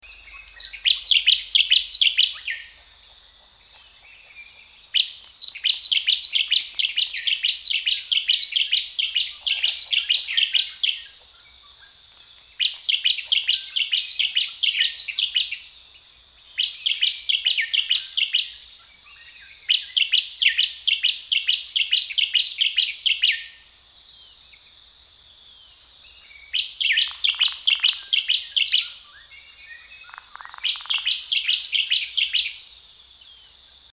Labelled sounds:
Brown-headed Apalis (Apalis alticola)
- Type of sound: song
- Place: North Swaka Forest Reserve, Mkushi, Central Province, Zambia
- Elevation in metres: 1200
- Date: 2023-12-17